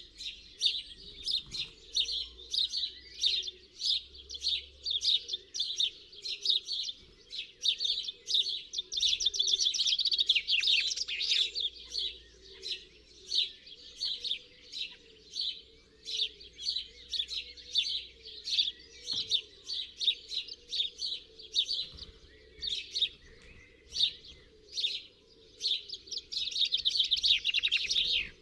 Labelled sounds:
House Sparrow (Passer domesticus)
- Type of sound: call